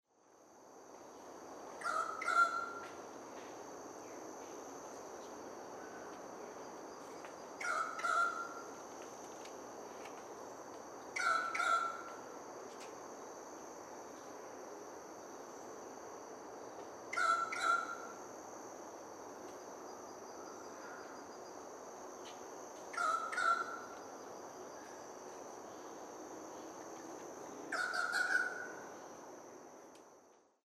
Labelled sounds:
Black Butcherbird (Melloria quoyi)
- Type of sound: call, song
- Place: Cairns, Queensland, Australia
- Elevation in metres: 0
- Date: 2015-08-13 06:30
- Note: Cairns Botanical Garden